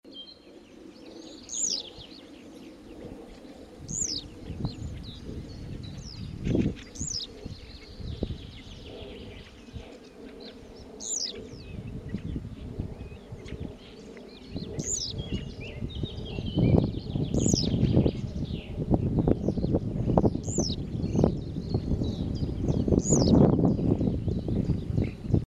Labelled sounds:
Western Yellow Wagtail (Motacilla flava)
- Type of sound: call
- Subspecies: flava
- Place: Toky, Pidvolochys'kyi district, Ternopil's'ka oblast, Ukraine
- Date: 2017-05-02 11:16